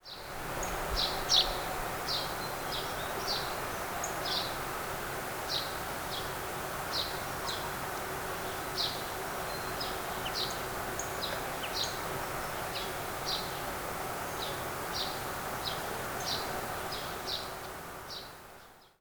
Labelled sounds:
Rustic Bunting (Emberiza rustica)
- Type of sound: call
- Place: Kirkonkylä, Vaala, Kainuu, Finland
- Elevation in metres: 120
- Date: 2021-07-13 08:40